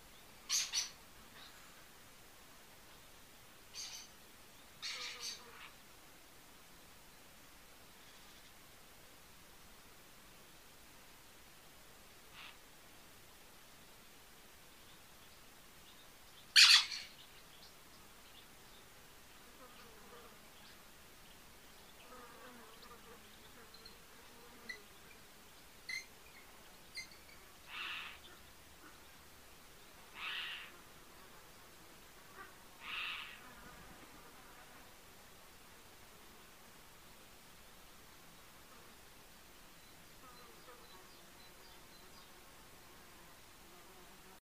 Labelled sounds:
Lesser Kestrel (Falco naumanni)